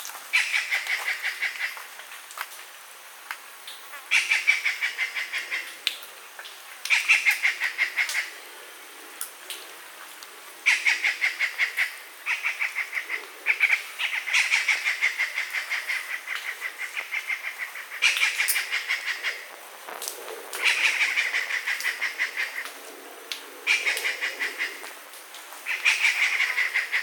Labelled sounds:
Stork-billed Kingfisher (Pelargopsis capensis)
- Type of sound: call
- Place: Riau Archipelago (coordinates not specific), Indonesia
- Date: 2019-09-02 16:20
- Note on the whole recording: A pair calling to each other